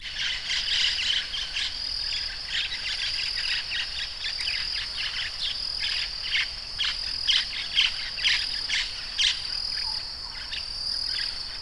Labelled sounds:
Scaly-headed Parrot (Pionus maximiliani)
- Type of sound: call
- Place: Ubatuba - Fazenda Capricornio, Sao Paulo, Brazil
- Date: 2004-07-23 16:15
- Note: ID certainty 100%. (Archiv. tape 323 side B track 11 seq. A)